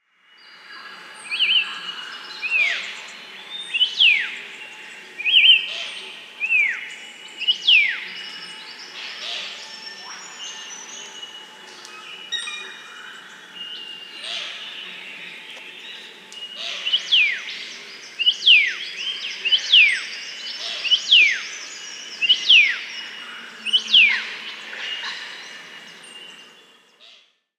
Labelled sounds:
Black-faced Monarch (Monarcha melanopsis)
- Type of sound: song
- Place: Dharug National Park (near Gunderman), New South Wales, Australia
- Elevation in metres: 220
- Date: 2017-10-11 07:00